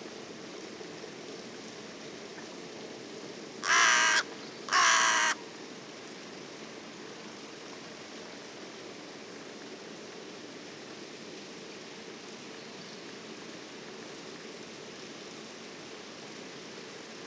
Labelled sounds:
Carrion Crow (Corvus corone)
- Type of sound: call